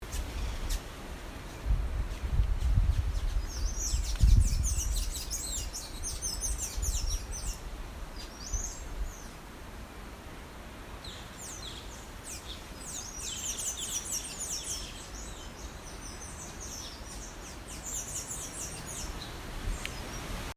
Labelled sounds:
Blue-grey Tanager (Thraupis episcopus)
- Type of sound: song
- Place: Monteverde, Provincia de Puntarenas, Costa Rica
- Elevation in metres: 1400
- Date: 2016-07-30 08:00